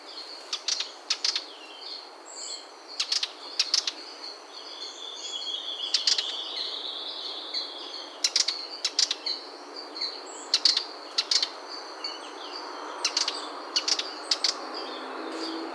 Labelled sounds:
Malagasy Brush Warbler (Nesillas typica)
- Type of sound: song?